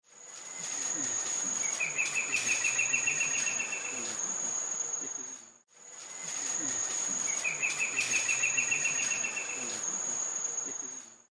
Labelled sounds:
Dusky Antbird (Cercomacroides tyrannina)
- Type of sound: song
- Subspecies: tyrannina
- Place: Hacienda La Clementina, Los Ríos, Ecuador
- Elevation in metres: 20
- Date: 2011-06-04 10:00